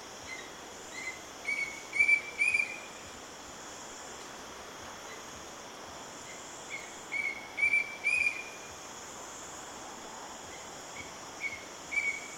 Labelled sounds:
Bright-rumped Attila (Attila spadiceus)
- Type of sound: song